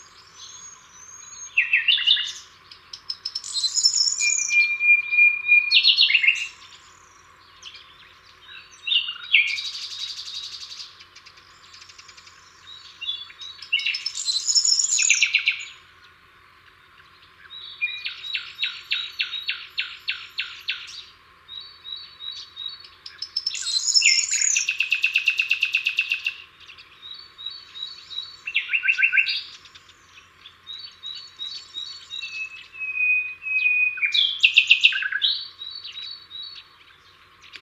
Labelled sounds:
Common Nightingale (Luscinia megarhynchos)
- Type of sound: song